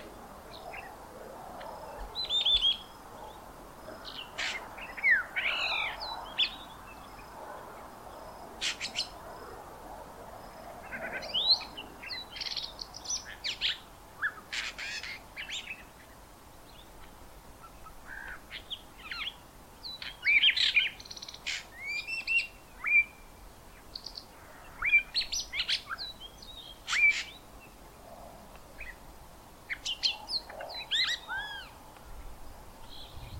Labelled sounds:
Black-bellied Starling (Notopholia corusca)
- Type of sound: mimicry/imitation, song
- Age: adult
- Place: Makana Local Municipality (near Makhanda), Western District, Eastern Cape, South Africa
- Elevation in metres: 440
- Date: 2021-09-17 10:00